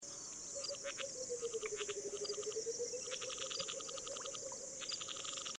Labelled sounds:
White-browed Coucal (Centropus superciliosus)
- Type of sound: song
- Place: Marabah, Ragal Almaa, Aseer Province, Saudi Arabia
- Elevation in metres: 340
- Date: 2022-08-20 19:00